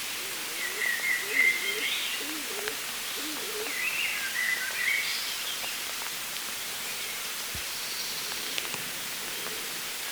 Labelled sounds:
Stock Dove (Columba oenas)
- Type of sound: song